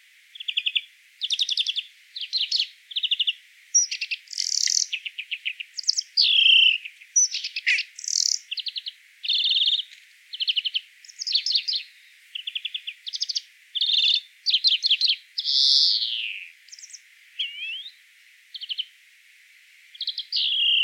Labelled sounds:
European Greenfinch (Chloris chloris)
- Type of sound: song